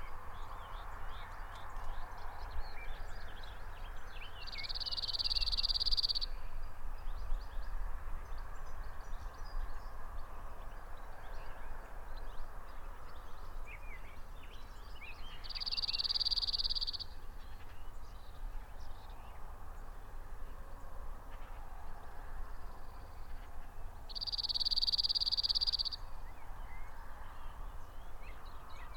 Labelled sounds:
Cirl Bunting (Emberiza cirlus)
- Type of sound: song